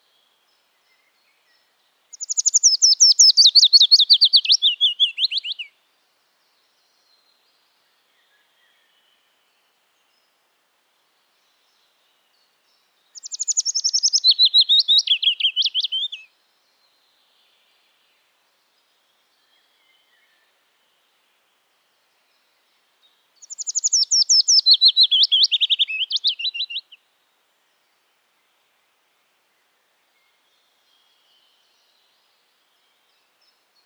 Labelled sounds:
Willow Warbler (Phylloscopus trochilus)
- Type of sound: song